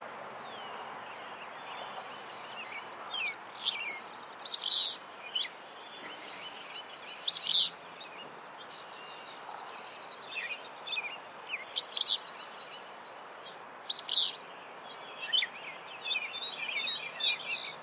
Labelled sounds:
Willow Flycatcher (Empidonax traillii)
- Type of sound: song
- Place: Blairsville, Union County, Georgia, United States
- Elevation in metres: 700
- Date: 2014-05-19 07:30